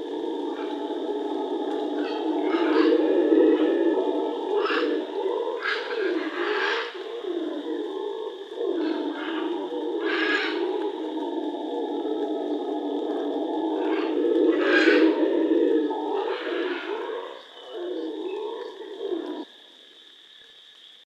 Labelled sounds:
Blue-and-yellow Macaw (Ara ararauna)
- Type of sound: call